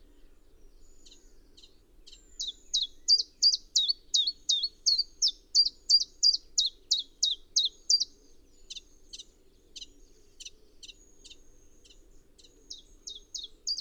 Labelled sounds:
Common Chiffchaff (Phylloscopus collybita)
- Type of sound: song
- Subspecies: collybita
- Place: Ryedale District (near Helperthorpe), North Yorkshire, England, United Kingdom
- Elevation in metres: 80
- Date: 2023-05-29 06:06